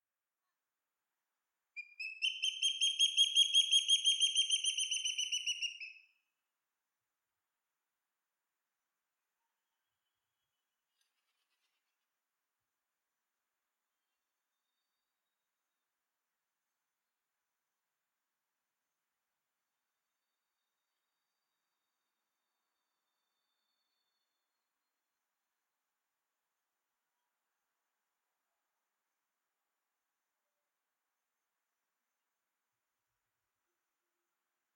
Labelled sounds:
Senegal Thick-knee (Burhinus senegalensis)
- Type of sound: song
- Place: Almadies, Ngor, Dakar, Senegal
- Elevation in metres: 10
- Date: 2016-08-05 20:00
- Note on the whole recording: Single bird calling while sitting on our roof, then calling in flight (0:50)